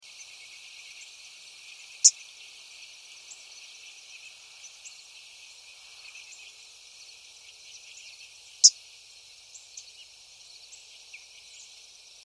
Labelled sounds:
Common Yellowthroat (Geothlypis trichas)
- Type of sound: flight call
- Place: Huntingdon Valley, PA, United States
- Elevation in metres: 50
- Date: 2013-01-27 08:00